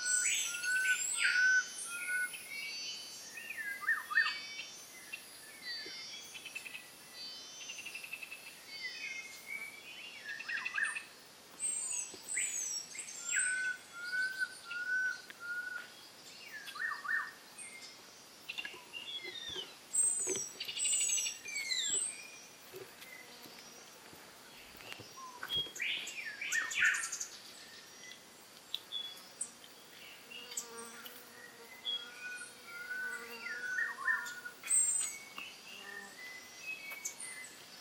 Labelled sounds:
Masked Tanager (Stilpnia nigrocincta)
- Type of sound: song